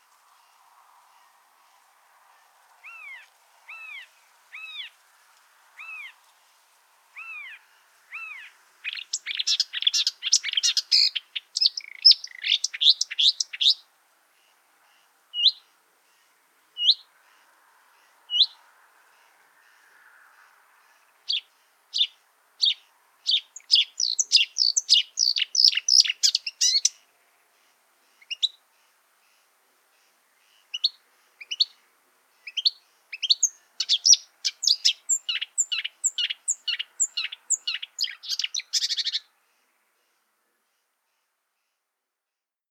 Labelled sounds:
Marsh Warbler (Acrocephalus palustris)